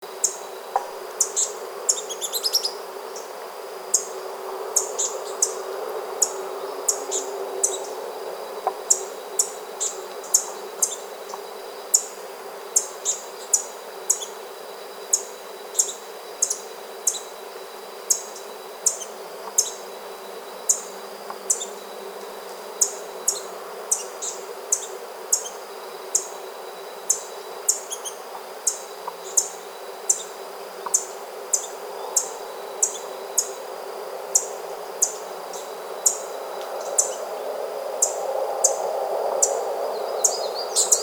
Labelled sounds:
Guira Tanager (Hemithraupis guira)
- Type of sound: call, variation
- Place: Monte Alegre, Telêmaco Borba, Paraná, Brazil
- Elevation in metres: 850
- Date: 2015-07-14 07:00